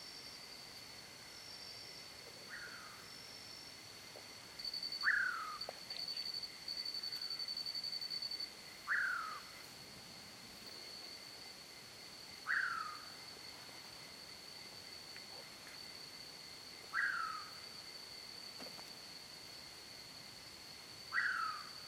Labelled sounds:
Ocellated Poorwill (Nyctiphrynus ocellatus)
- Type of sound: song